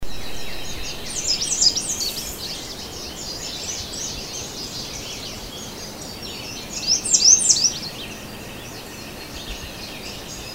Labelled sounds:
American Redstart (Setophaga ruticilla)
- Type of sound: song
- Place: Seven Islands Wildlife Refuge, Knoxville, Tennessee, United States
- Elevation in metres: 150
- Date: 2011-05-01
- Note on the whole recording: Moving about a cedar